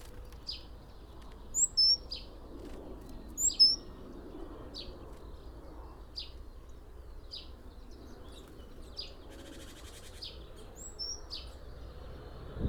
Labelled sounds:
Great Tit (Parus major)
- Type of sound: call